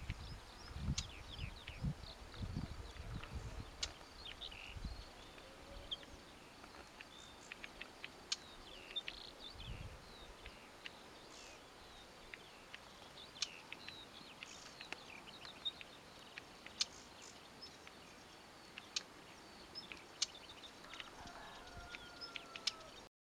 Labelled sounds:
Bluethroat (Luscinia svecica)
- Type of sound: call
- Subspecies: cyanecula
- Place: Toky, Pidvolochys'kyi district, Ternopil's'ka oblast, Ukraine
- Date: 2016-06-19 20:21